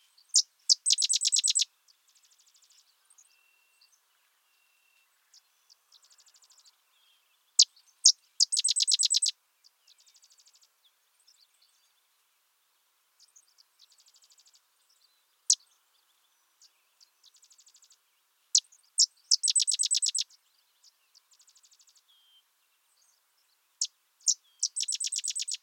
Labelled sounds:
Sedge Wren (Cistothorus stellaris)